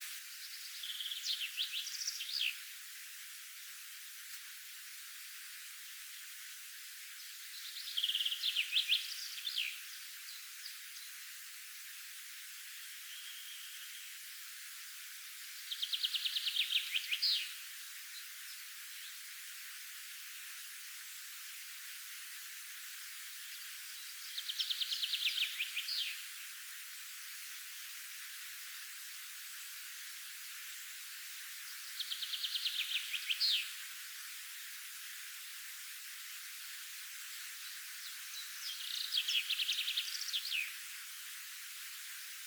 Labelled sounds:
Common Chaffinch (Fringilla coelebs)
- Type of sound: song
- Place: Siebentischwald, Augsburg, Bavarian Swabia, Bavaria -weLAGERÄ-kl.tan, Germany
- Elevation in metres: 500
- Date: 2016-04-11 11:30